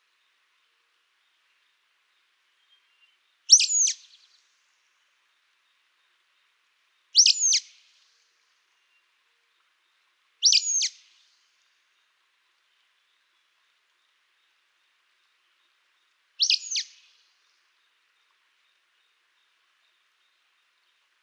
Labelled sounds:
Sulphur-bellied Flycatcher (Myiodynastes luteiventris)